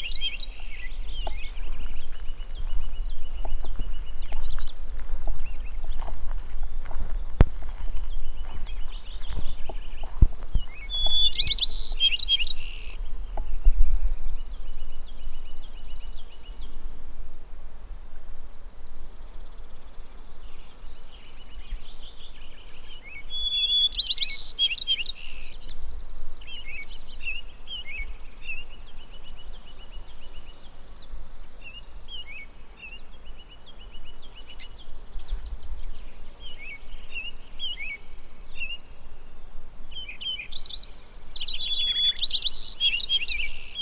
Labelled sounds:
White-crowned Sparrow (Zonotrichia leucophrys)
- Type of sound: song